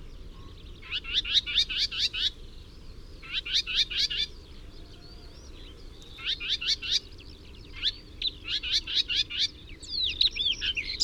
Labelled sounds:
Common Whitethroat (Curruca communis)
- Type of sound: song